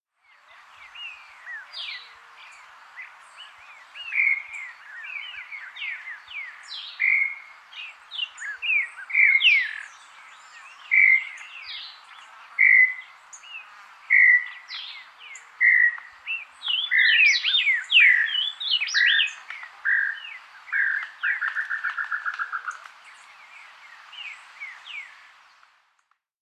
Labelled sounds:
Tataupa Tinamou (Crypturellus tataupa)
- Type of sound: song
- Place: Jaén area, Cajamarca, Peru
- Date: 2007-12-26 15:45
- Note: ID certainty 100%. (Archiv. tape 522 side A track 82 seq. A)